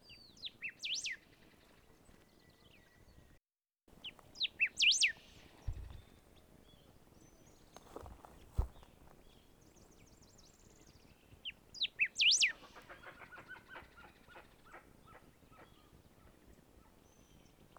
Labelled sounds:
Golden-billed Saltator (Saltator aurantiirostris)
- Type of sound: song